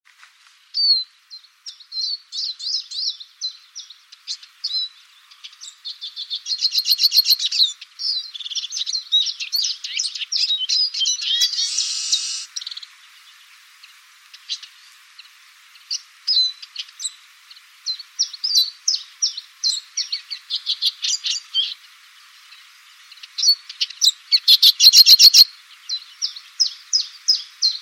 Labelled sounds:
Eurasian Siskin (Spinus spinus)
- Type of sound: call, song
- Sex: male
- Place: Hadsel, Nordland, Norway
- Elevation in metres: 20
- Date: 2008-06-10 06:30